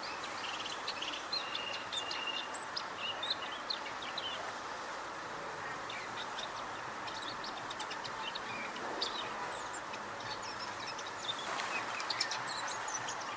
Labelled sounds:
Eurasian Siskin (Spinus spinus)
- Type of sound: song